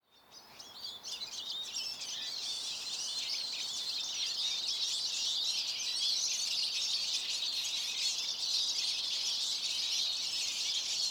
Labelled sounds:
Eurasian Siskin (Spinus spinus)
- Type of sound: call
- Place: Minde, Bergen, Vestland, Norway
- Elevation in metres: 90
- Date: 2023-02-13 12:00
- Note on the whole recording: Party of about 65 very vocal sisikins resting in a cherry tree